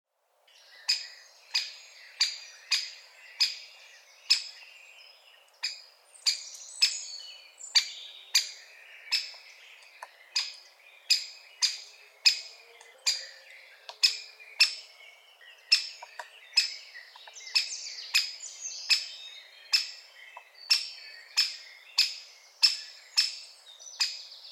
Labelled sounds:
Great Spotted Woodpecker (Dendrocopos major)
- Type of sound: alarm call, call
- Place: Clingendael Sterrebos e.o, Wassenaar, ZH, Netherlands
- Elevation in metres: 0
- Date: 2014-05-31 21:35